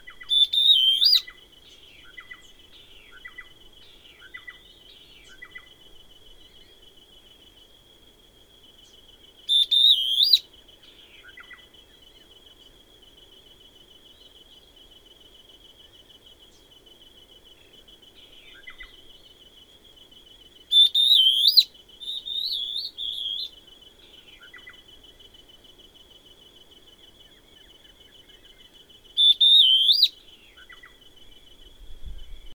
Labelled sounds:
Stripe-backed Antbird (Myrmorchilus strigilatus)